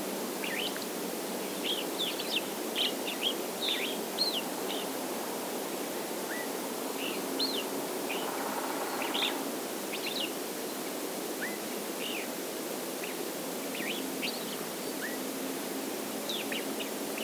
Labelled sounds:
Evening Grosbeak (Hesperiphona vespertina)